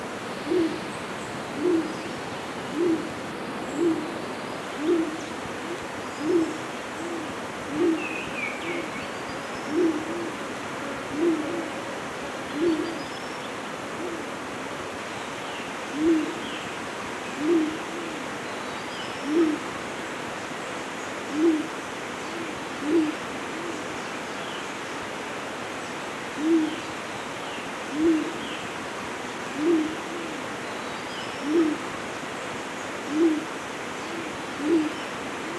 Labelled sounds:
Black-chinned Fruit Dove (Ptilinopus leclancheri)
- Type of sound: song
- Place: Davao City, Davao del Sur, Davao Region, Philippines
- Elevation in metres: 1500
- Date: 1985-03-22 13:00
- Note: One high up in trees, on slopes of Mount Talomo